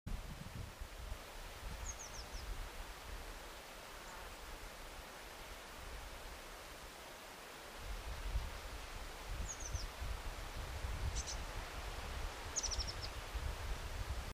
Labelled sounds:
Eurasian Blue Tit (Cyanistes caeruleus)
- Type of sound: call
- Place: ruta del agua, guillena, sevilla, andalucía, Spain
- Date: 2015-09-14